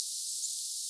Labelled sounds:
Myrtle Warbler (Setophaga coronata)
- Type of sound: flight call
- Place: Sandy Hook, Monmouth Co., NJ, United States
- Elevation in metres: 0
- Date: 2022-01-28 08:00